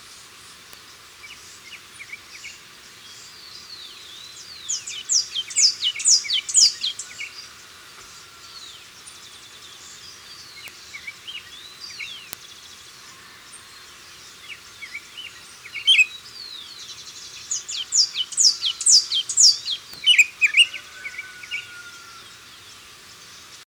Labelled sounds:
Blue-and-yellow Tanager (Rauenia bonariensis)
- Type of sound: song